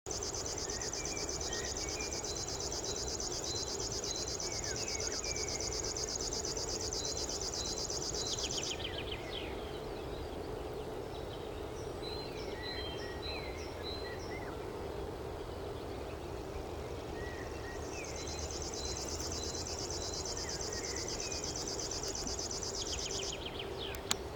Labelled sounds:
River Warbler (Locustella fluviatilis)
- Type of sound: song
- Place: Dahme-Spreewald (near Heidesee), Brandenburg, Germany
- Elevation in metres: 30
- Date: 2012-05-14 06:30